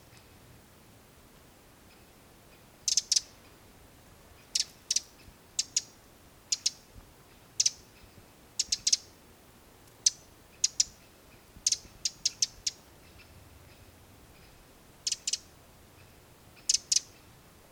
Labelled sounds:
Eurasian Wren (Troglodytes troglodytes)
- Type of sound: alarm call